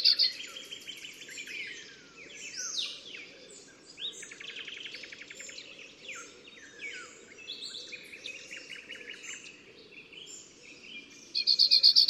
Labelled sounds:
Cirl Bunting (Emberiza cirlus)
- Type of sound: song